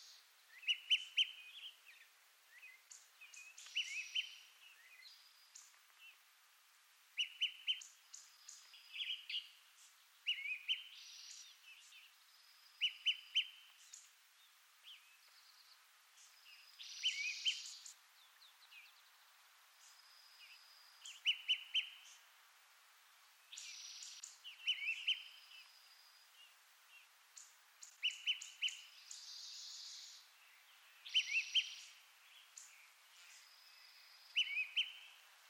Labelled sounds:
Olive-sided Flycatcher (Contopus cooperi)
- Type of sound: call